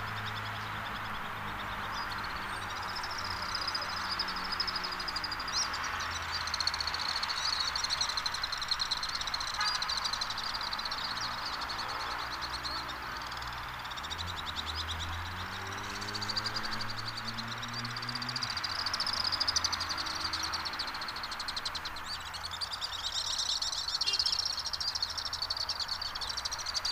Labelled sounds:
Alpine Swift (Tachymarptis melba)